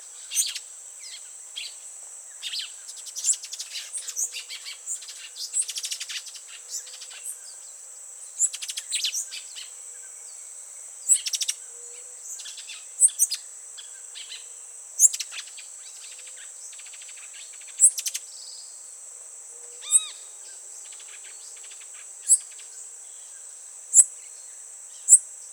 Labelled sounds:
Lemon-rumped Tanager (Ramphocelus icteronotus)
- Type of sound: call
- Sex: male
- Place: Achiote, Colón, Panama
- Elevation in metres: 10
- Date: 2019-02-12 17:30
- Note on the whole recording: same ind. as XC456640